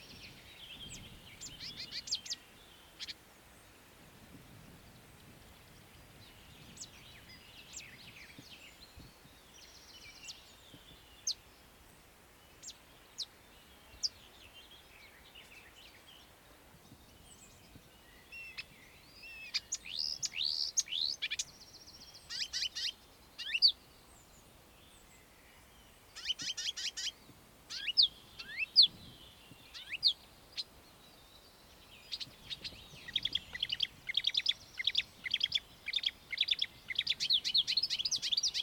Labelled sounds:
Marsh Warbler (Acrocephalus palustris)
- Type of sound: song